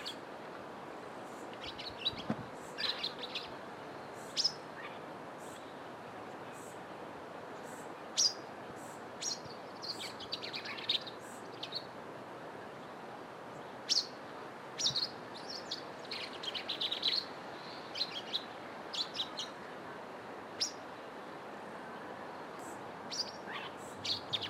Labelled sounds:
Cape Wagtail (Motacilla capensis)
- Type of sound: song